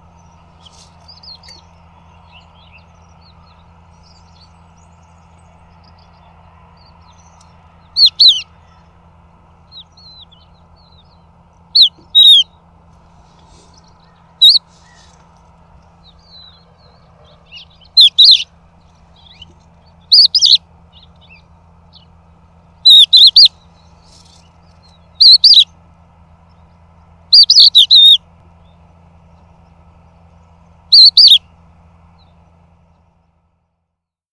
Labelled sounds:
Crested Lark (Galerida cristata)
- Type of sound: call